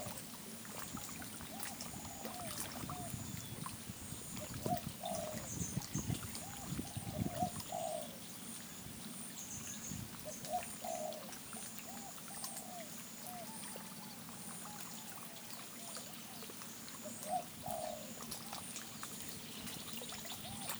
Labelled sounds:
Spotted Dove (Spilopelia chinensis)
- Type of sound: song